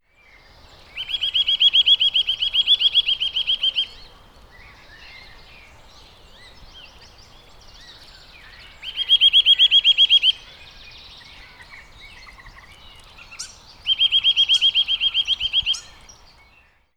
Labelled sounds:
Eurasian Nuthatch (Sitta europaea)
- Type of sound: song
- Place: Park Północny (near Tychy), Tychy, śląskie, Poland
- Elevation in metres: 260
- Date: 2019-03-24 08:00